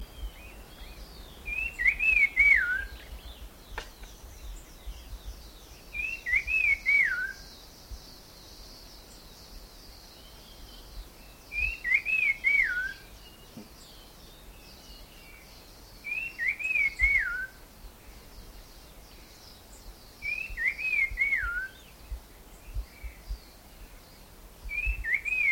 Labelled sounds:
Scarlet-faced Liocichla (Liocichla ripponi)
- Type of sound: song
- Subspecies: wellsi
- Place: Tonkin; Fansipan Mts., near Sapa, O Qui Ho, Vietnam
- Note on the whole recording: Previously published on AVoCet as AV5221. Certainty: 100%. ID determined by: not specifically indicated; recordist normally sees birds recorded and indicates if any question; very like XC 19253. GPS: estimate from Google Earth. Recorded October 22-24, 1997